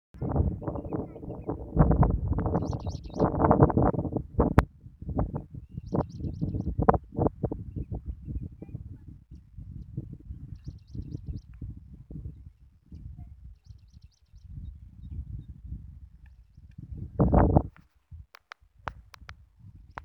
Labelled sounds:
African Pipit (Anthus cinnamomeus)
- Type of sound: call, flight call
- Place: kwakilusu, oloitoktok, Kenya
- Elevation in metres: 1400
- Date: 2018-08-21 09:52
- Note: an individual in display flight in short grassland near cultivations